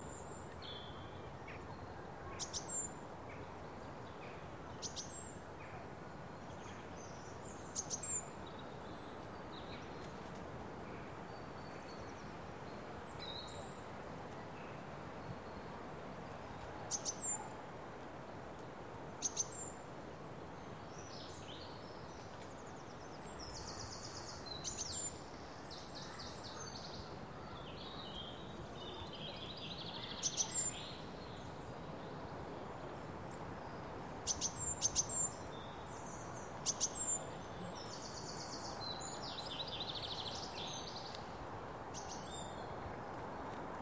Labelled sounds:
Great Tit (Parus major)
- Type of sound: call - contact
- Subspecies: newtoni
- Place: Lochend Woods - Dunbar - East Lothian - Scotland UK, United Kingdom
- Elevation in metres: 18
- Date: 2012-03-05